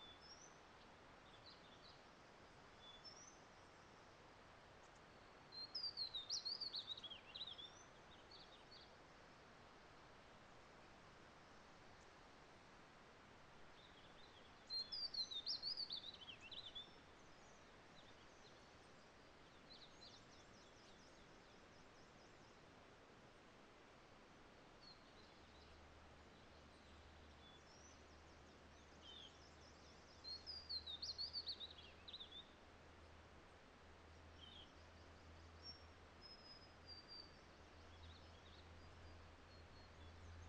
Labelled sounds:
Chinese Cupwing (Pnoepyga mutica)
- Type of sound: song